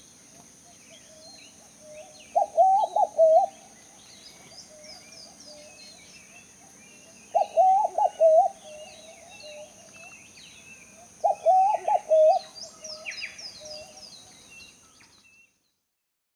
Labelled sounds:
Bar-shouldered Dove (Geopelia humeralis)
- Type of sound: song